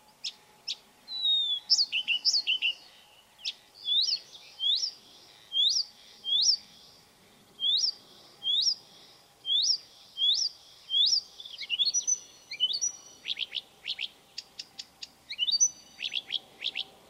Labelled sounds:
Blyth's Reed Warbler (Acrocephalus dumetorum)
- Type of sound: song